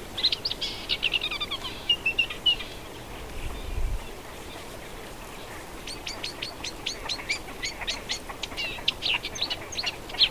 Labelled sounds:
Eurasian Reed Warbler (Acrocephalus scirpaceus)